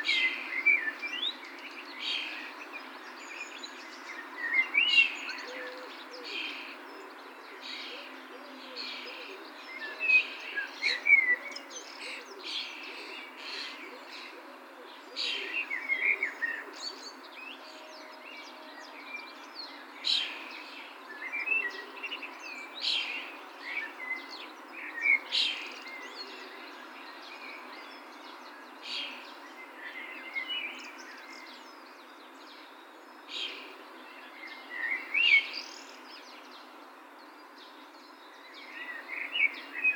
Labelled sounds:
Common Blackbird (Turdus merula)